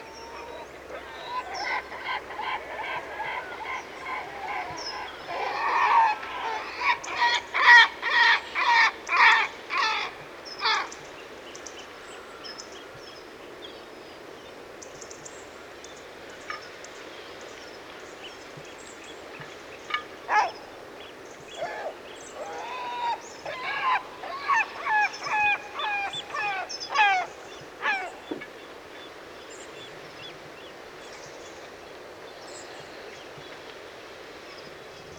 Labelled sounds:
Great Black-backed Gull (Larus marinus)
- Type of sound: call, flight call, song
- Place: Île-de-Sein, Finistère, Bretagne, France
- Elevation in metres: 0
- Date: 2020-08-31 07:00